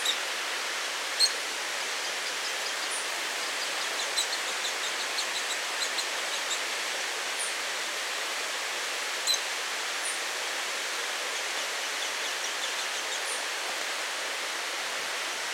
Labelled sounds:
Orange-banded Flycatcher (Nephelomyias lintoni)
- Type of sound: call